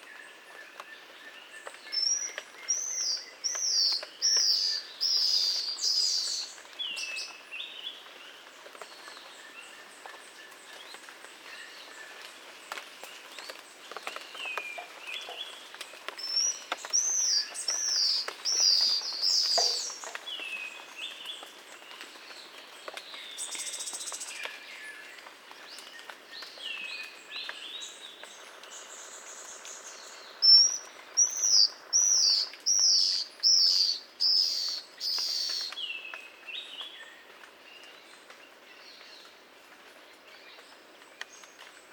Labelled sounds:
Scaled Antbird (Drymophila squamata)
- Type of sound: song